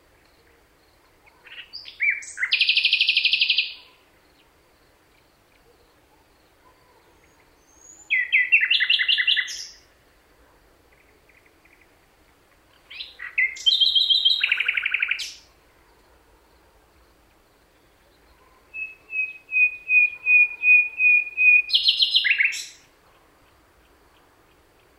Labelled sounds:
Common Nightingale (Luscinia megarhynchos)
- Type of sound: song